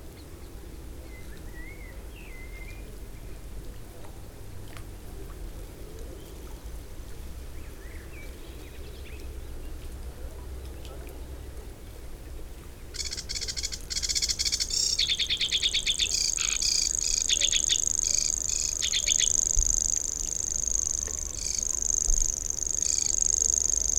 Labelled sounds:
Sedge Warbler (Acrocephalus schoenobaenus)
- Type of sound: song